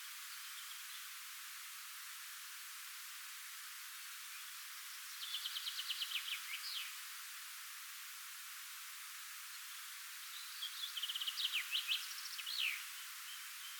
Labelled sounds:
Common Chaffinch (Fringilla coelebs)
- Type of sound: song